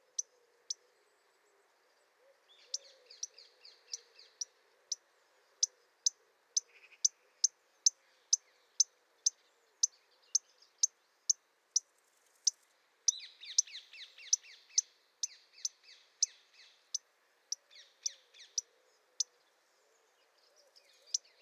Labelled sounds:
Common Grasshopper Warbler (Locustella naevia)